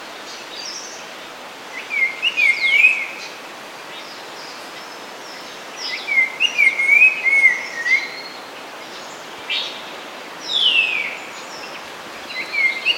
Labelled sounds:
Red-faced Liocichla (Liocichla phoenicea)
- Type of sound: song
- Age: adult
- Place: below Sessni camp, EagleNest, India
- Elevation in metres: 1000
- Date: 2017-03-05 14:00
- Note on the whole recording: Two birds in small forest clearing on banana plants